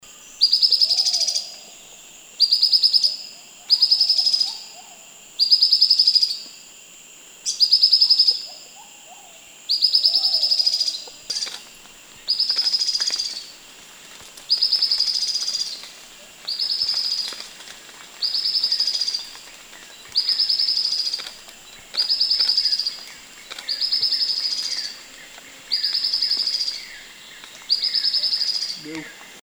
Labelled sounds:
White-lored Tyrannulet (Ornithion inerme)
- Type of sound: canto
- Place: Acampamento do IFT - M1, Paragominas-PA, Pará, Brazil
- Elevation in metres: 159
- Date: 2017-04-11 08:05